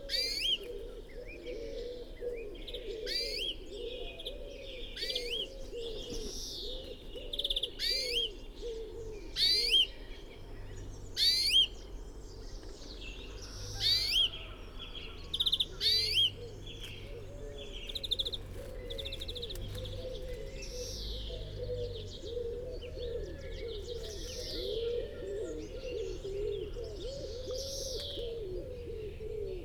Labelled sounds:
European Greenfinch (Chloris chloris)
- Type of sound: call